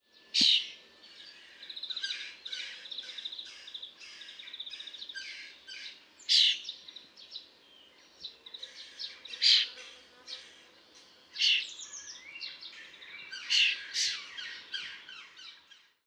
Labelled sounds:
Common Starling (Sturnus vulgaris)
- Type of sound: call
- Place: Storavan, Stöcke, Umeå Municipality, Västerbottens län, Sweden
- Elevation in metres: 10
- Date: 2021-06-17 06:30